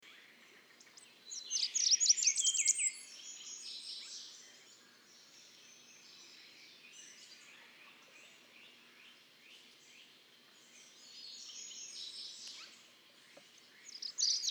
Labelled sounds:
Blackburnian Warbler (Setophaga fusca)
- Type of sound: call, song
- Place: Lake Cormorant, DeSoto County, Mississippi, United States
- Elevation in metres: 60
- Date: 2016-05-22 08:00
- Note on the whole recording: Same place as previous Blackburnian recording. In dense willow stand immediately adjacent to the MS river